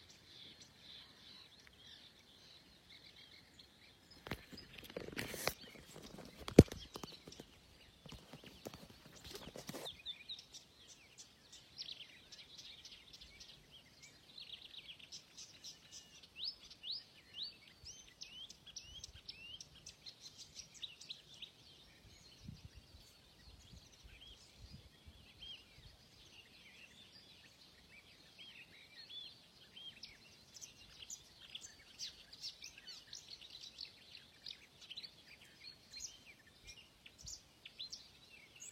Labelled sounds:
Marsh Warbler (Acrocephalus palustris)
- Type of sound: song